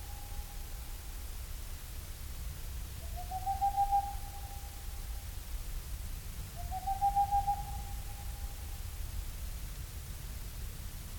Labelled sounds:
Boreal Owl (Aegolius funereus)
- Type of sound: song